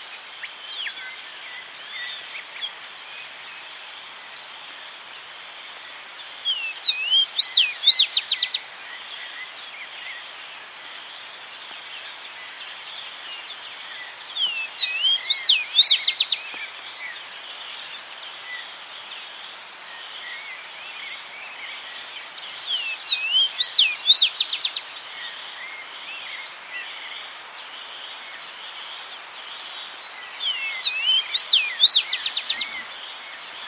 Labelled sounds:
Rufous-collared Sparrow (Zonotrichia capensis)
- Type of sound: song